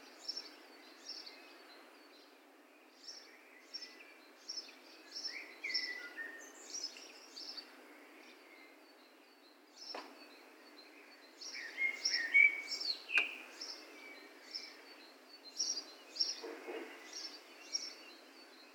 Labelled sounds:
House Sparrow (Passer domesticus)